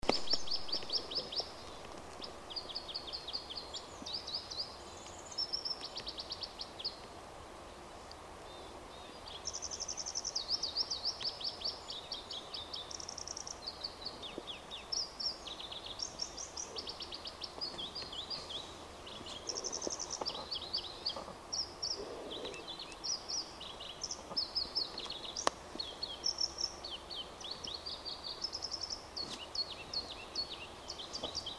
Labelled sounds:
Pallas's Leaf Warbler (Phylloscopus proregulus)
- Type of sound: song
- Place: Gorkhi Terelj National Park, Erdene, Tov, Mongolia
- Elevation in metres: 1600
- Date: 2018-06-09 06:30
- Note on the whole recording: Singing strongly in riparian forest